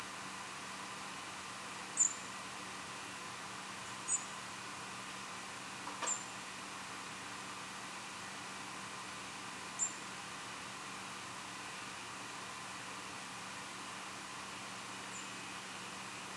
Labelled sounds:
European Robin (Erithacus rubecula)
- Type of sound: nocturnal flight call
- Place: Skanörs södra stadspark, Vellinge Municipality, Skåne län, Sweden
- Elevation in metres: 0
- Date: 2020-09-15 02:46